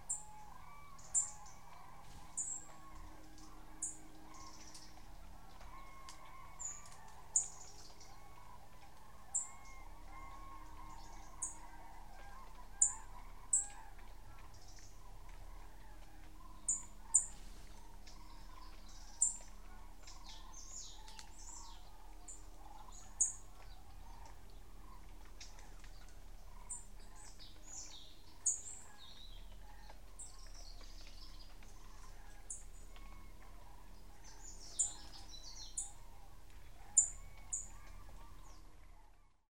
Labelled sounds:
Song Thrush (Turdus philomelos)